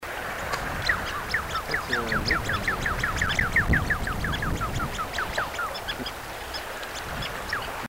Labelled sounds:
Common Shelduck (Tadorna tadorna)
- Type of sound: call
- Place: Blackness, Falkirk, Scotland, United Kingdom
- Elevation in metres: 0
- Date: 2013-05-10 07:30
- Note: From a juvenile bird following an adult at the edge of the Firth